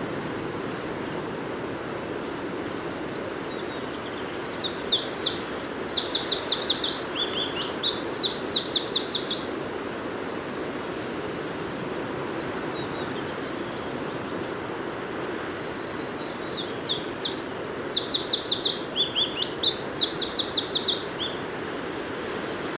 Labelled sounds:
Common Chiffchaff (Phylloscopus collybita)
- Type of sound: song